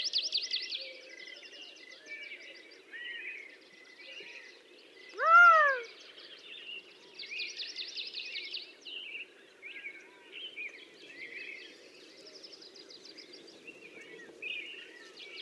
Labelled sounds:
Gambel's Quail (Callipepla gambelii)
- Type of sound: call